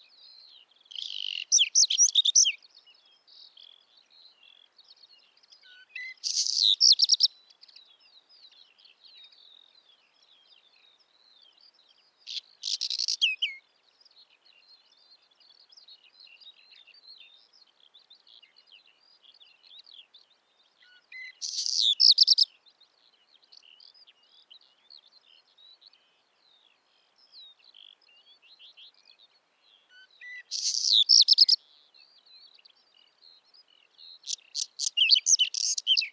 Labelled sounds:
Whinchat (Saxicola rubetra)
- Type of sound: song